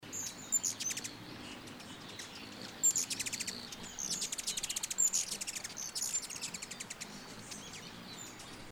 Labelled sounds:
Black-chinned Hummingbird (Archilochus alexandri)
- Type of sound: call
- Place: Portal, Arizona, United States
- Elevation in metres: 1400
- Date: 2011-07-20 09:50